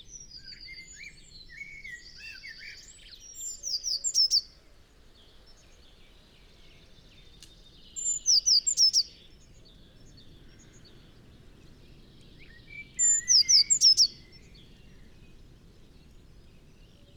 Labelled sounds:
Eurasian Blue Tit (Cyanistes caeruleus)
- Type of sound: song